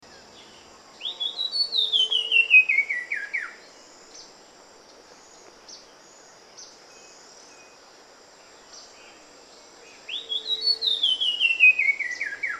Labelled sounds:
Sumichrast's Wren (Hylorchilus sumichrasti)
- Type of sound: song
- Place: south of Santa María Jacatepec, Oaxaca, Mexico
- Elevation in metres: 80
- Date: 2015-04-01 07:28
- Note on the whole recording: Presumably the same bird as XC351170, XC351172. Same bird as XC351173